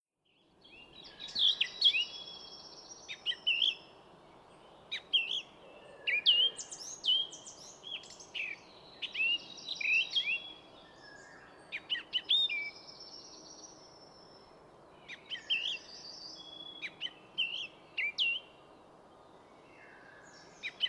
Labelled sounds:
Eurasian Blackcap (Sylvia atricapilla)
- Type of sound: song
- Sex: male
- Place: Gmina Stęszew (near Piekary), Poznański, wielkopolskie, Poland
- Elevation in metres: 80
- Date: 2017-05-09 07:00
- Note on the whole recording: The bird imitates song thrush' song